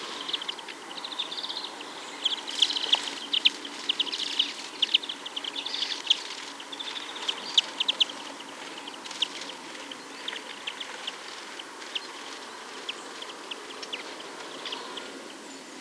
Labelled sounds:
European Greenfinch (Chloris chloris)
- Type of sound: flight call
- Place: Les Bréviaires, Yvelines, Île-de-France, France
- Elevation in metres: 170
- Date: 2019-08-03 06:30